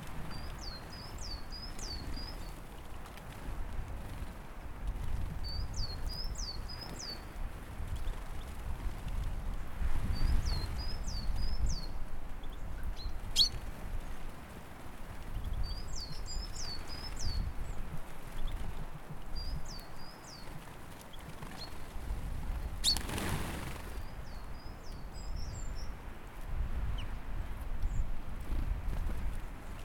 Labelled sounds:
Coal Tit (Periparus ater)
- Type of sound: song